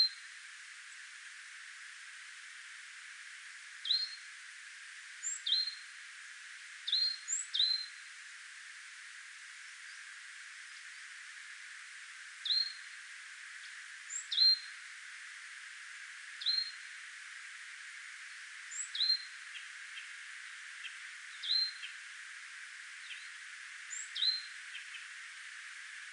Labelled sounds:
Coal Tit (Periparus ater)
- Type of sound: call